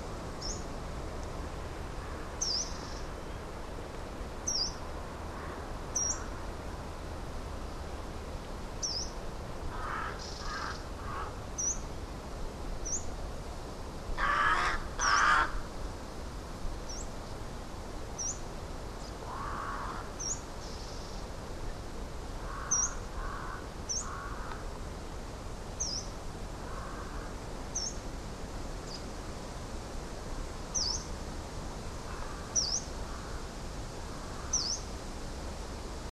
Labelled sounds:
Yellow-browed Warbler (Phylloscopus inornatus)
- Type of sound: call